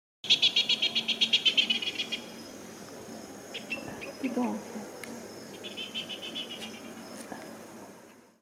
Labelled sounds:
Cook's Petrel (Pterodroma cookii)
- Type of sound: nocturnal flight call
- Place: near Matakana, Auckland, New Zealand
- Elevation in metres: 10
- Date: 2022-12-12 22:00
- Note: 2 or so birds part of vocal loose groups that regularly fly over in the evening at night from the Tasman back to the breeding colonies in the Hauraki Gulf. The location is imprecise for privacy